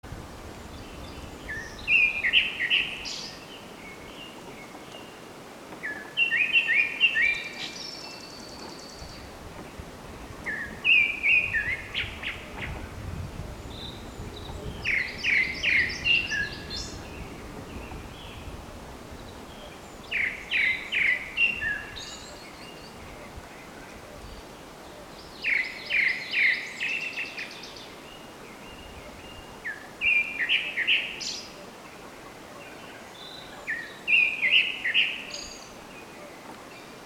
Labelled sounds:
Grey-backed Thrush (Turdus hortulorum)
- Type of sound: song
- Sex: male
- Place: Mikhaylovskiy rayon, Primorskiy kray, Russian Federation
- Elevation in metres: 260
- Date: 2015-04-27 08:00